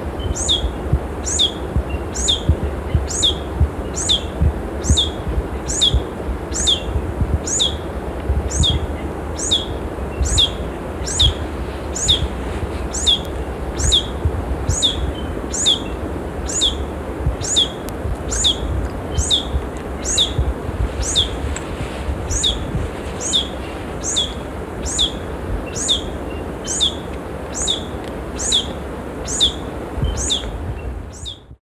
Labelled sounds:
Hooded Mountain Tanager (Buthraupis montana)
- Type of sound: dawn song